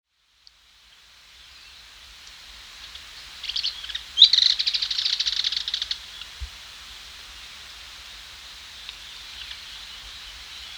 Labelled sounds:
Chinchipe Spinetail (Synallaxis chinchipensis)
- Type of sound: call
- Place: Chirinos, Peru
- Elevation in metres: 500